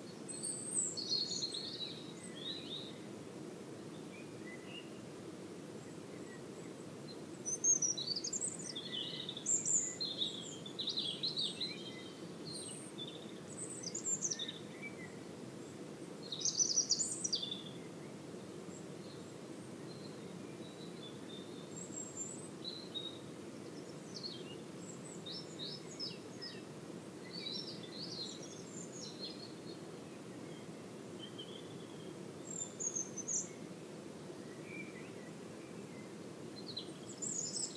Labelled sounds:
European Robin (Erithacus rubecula)